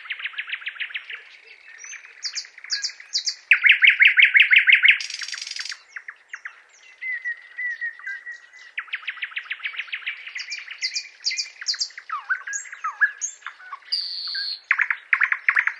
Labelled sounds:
Thrush Nightingale (Luscinia luscinia)
- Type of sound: song